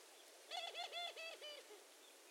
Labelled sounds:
African Collared Dove (Streptopelia roseogrisea)
- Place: Ndiedieng (near Kaolack), Kaolack, Kaolack Region, Senegal
- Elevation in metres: 0
- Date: 2023-02-07 08:30